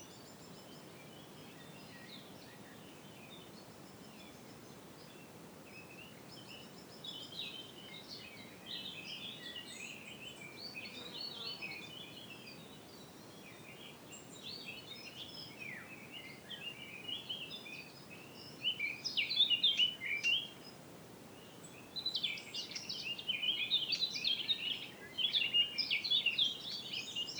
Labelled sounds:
Eurasian Blackcap (Sylvia atricapilla)
- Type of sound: song